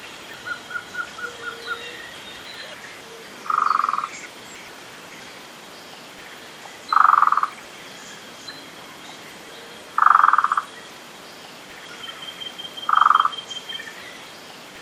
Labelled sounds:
Surucua Trogon (Trogon surrucura)
- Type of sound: call
- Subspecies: surrucura
- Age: adult
- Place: Setor Samambaia, mata seca, perto da UFG-Agronomia, Goiânia-Goiás, Brazil
- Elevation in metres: 750
- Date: 2020-06-16 6:57